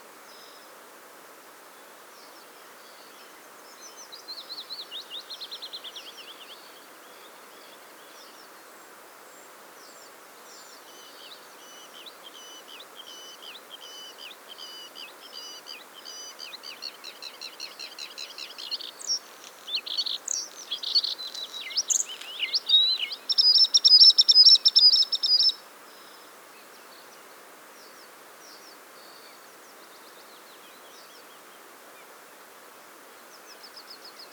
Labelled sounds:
Bluethroat (Luscinia svecica)
- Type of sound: song
- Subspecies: svecica
- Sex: male
- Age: adult
- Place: Straumsbukta SNI, Norway
- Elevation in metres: 10
- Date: 2022-05-30 10:00
- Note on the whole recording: Zoom F6 32-bit float Telinga MK2, same individual as XC748608 E Woodcock 3:31